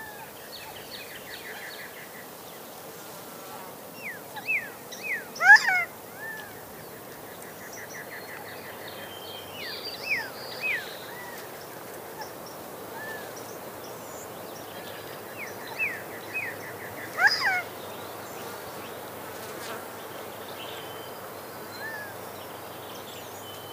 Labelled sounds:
Gambel's Quail (Callipepla gambelii)
- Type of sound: song